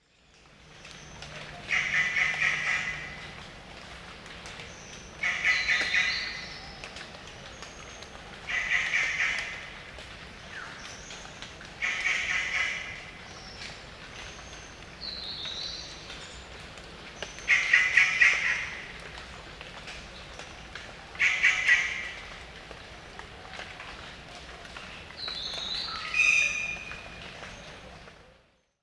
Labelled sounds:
Rufous Treepie (Dendrocitta vagabunda)
- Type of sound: call, song
- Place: Bardia National Park, Bheri, Mid-Western Region, Nepal
- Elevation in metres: 160
- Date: 2013-01-08 09:30